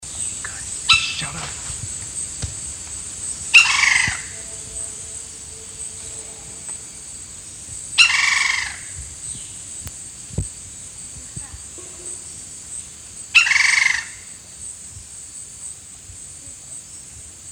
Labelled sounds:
Lineated Woodpecker (Dryocopus lineatus)
- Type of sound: call, calls
- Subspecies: lineatus
- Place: Orellana: right bank of Río Napo near Pompeya, Ecuador
- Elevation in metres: 240
- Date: 1994-11-13 16:30